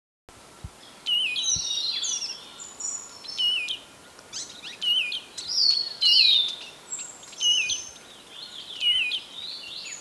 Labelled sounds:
Brown Bullfinch (Pyrrhula nipalensis)
- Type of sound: song
- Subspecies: uchidai
- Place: Haiduan Township, Taitung County, Taiwan Province, Taiwan
- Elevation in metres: 2200
- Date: 2022-06-23 06:00